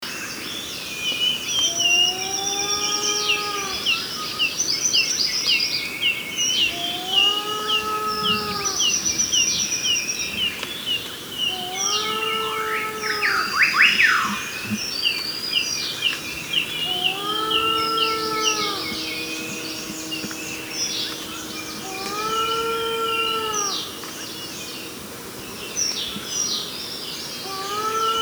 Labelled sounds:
Blyth's Tragopan (Tragopan blythii)
- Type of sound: call
- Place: Bompu Camp, Eaglenest, Arunachal Pradesh, India
- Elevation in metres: 1900
- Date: 2019-04-24 05:00